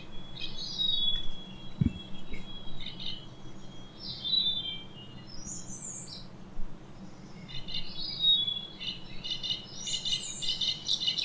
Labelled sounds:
Brown-backed Solitaire (Myadestes occidentalis)
- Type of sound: song